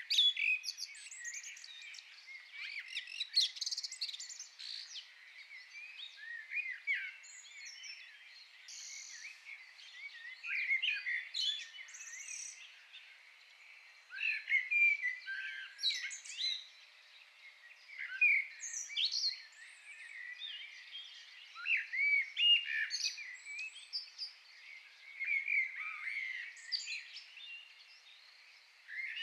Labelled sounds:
Common Blackbird (Turdus merula)